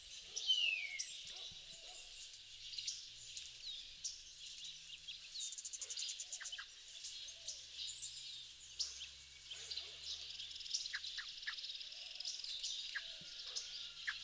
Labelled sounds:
Rufous-backed Thrush (Turdus rufopalliatus)
- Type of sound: alarm call